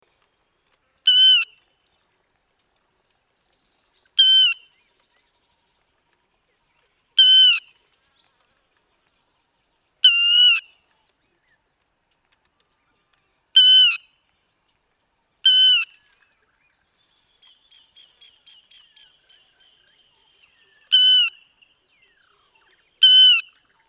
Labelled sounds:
Yellow-wattled Lapwing (Vanellus malabaricus)
- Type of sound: call
- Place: Yala National Park, Thalgasmankada, Sri Lanka
- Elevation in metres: 20
- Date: 2014-04-02 09:30
- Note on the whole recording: calls from one of a pair of birds on the ground in a large open area surrounded by dense dry forest, apparently given in response to our presence